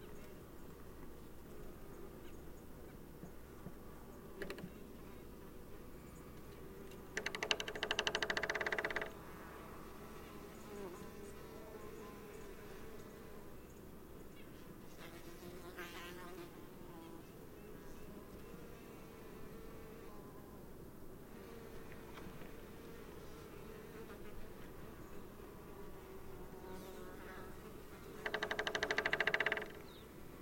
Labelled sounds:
American Three-toed Woodpecker (Picoides dorsalis)